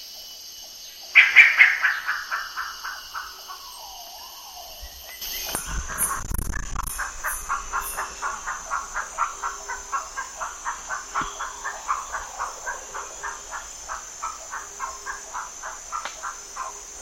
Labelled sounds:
Malayan Peacock-Pheasant (Polyplectron malacense)
- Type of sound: song